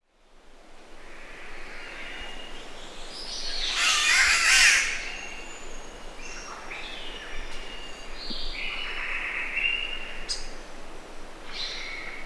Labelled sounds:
Spotted Catbird (Ailuroedus maculosus)
- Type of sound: song
- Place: Mt. Lewis, Julatten, Queensland, Australia
- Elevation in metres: 1000
- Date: 2011-07-24 08:00